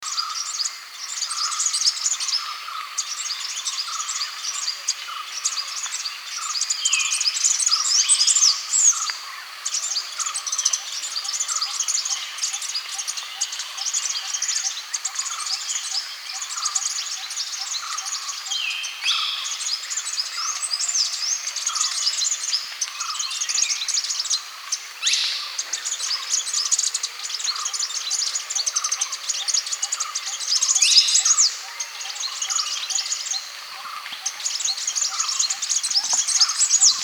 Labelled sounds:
Crimson-backed Sunbird (Leptocoma minima)
- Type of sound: song
- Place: Thattekad Bird Sanctuary--Urulanthanni, Idukki County, Kerala, India
- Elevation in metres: 60
- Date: 2016-02-01 07:45